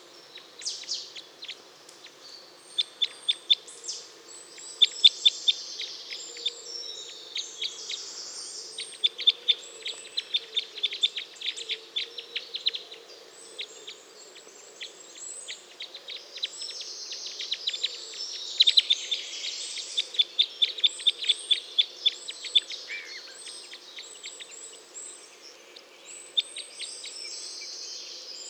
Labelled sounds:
Red Crossbill (Loxia curvirostra)